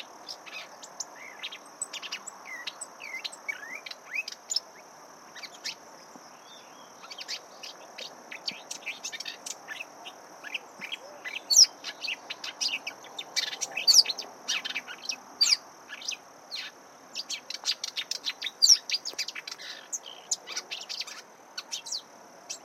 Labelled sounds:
Marsh Warbler (Acrocephalus palustris)
- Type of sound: song